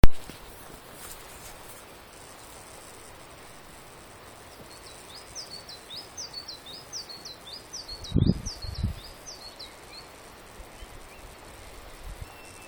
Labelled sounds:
Common Chiffchaff (Phylloscopus collybita)
- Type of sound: song
- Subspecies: tristis
- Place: Örskär, Uppland, Sweden
- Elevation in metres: 0
- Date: 2014-05-17 10:00